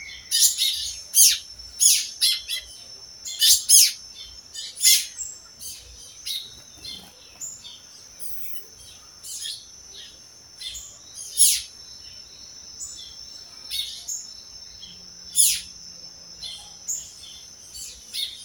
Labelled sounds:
Crimson-backed Tanager (Ramphocelus dimidiatus)
- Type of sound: call